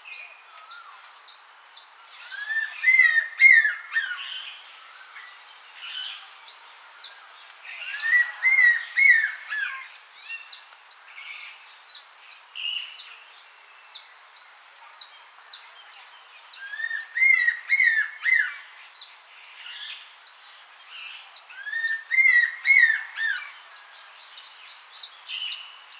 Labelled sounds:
Stork-billed Kingfisher (Pelargopsis capensis)
- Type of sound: song